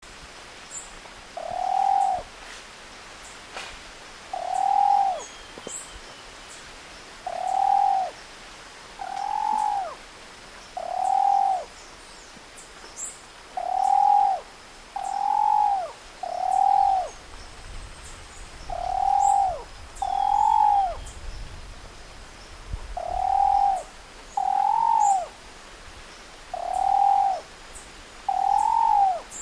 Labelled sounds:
Dusky Pigeon (Patagioenas goodsoni)
- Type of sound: call
- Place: Bahia Solano to El Valle Road, Bahia Solano, Choco, Colombia
- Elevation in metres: 70
- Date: 2014-01-29 11:00
- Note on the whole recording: Calls from a pair fairly low (2 m) in roadside second-growth